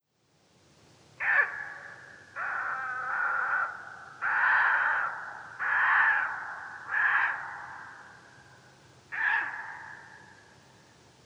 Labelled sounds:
Ural Owl (Strix uralensis)
- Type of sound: call
- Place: Överrödå, Umeå, Västerbottens län, Sweden
- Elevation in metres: 280
- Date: 2022-01-25 03:00